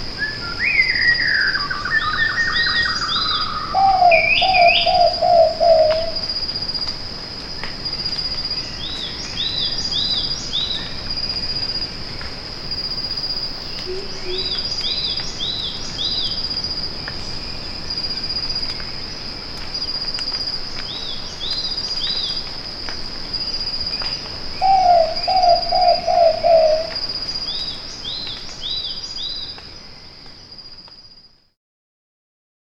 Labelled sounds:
Whiskered Pitta (Erythropitta kochi)
- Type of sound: song